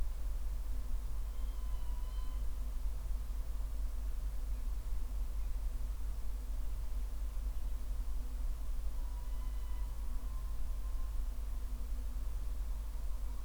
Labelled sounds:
Tawny Owl (Strix aluco)
- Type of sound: call, duet, song
- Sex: female, male
- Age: adult
- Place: Kristinelund, Mörbylånga Municipality, Kalmar län, Sweden
- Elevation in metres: 20
- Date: 2022-05-18 00:22